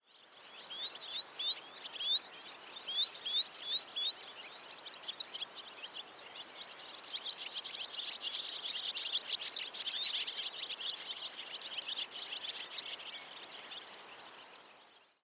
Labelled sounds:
Barn Swallow (Hirundo rustica)
- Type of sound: flight call
- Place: Rõude, Lääne-Nigula Parish, Lääne maakond, Estonia
- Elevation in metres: 10
- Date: 2021-06-03 18:30
- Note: Calls from a flock. HPF